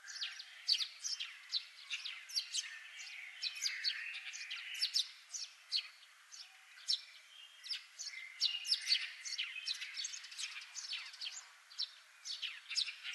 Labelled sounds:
Eurasian Tree Sparrow (Passer montanus)